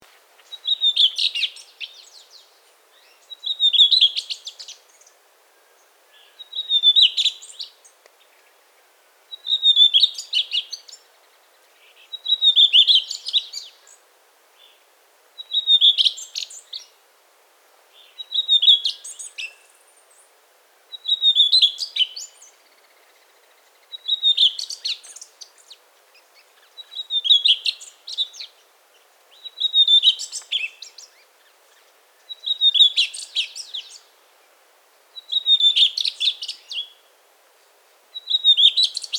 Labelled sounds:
Glossy-black Thrush (Turdus serranus)
- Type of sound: song
- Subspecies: fuscobrunneus
- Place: Ecuador Reserva Bosque Hanne, Utuana, Loja, Ecuador
- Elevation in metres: 2400
- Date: 2008-01-18 07:00